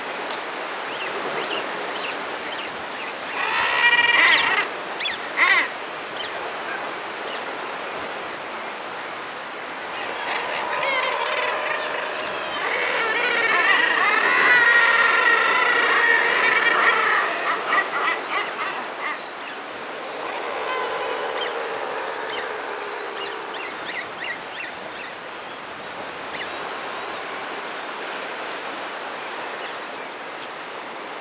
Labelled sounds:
Common Murre (Uria aalge)
- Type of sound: call, song
- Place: Onverdarnes, Iceland
- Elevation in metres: 0
- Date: 2018-07-17 16:00